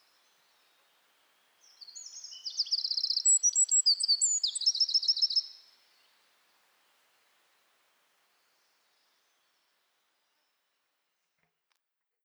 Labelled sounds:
Eurasian Wren (Troglodytes troglodytes)
- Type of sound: song